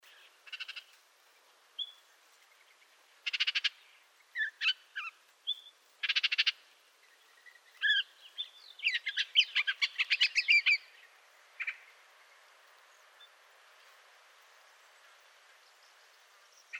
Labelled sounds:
Bullock's Oriole (Icterus bullockii)
- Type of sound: call, subsong
- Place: San Simon Cienega, Cochise County, Arizona, United States
- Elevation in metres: 1100
- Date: 2014-09-06 08:38
- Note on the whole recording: female-plumaged bird, perhaps moulting in a bit more orange underneath, but no black on throat at all, plus sounding like subsong (yes, females "sing", but this sound like more complicated song than female song), so presumably a HY male; singing from inside a mesquite; a migrant at this location